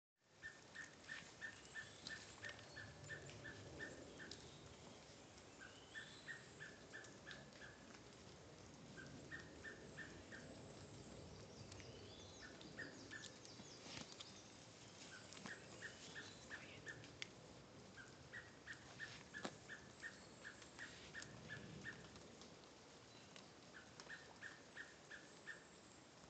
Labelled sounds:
Blackish Tapaculo (Scytalopus latrans)
- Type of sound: song
- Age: adult
- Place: La Sonadora, Calarcá, Quindío, Colombia
- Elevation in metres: 3000
- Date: 2022-03-08 06:30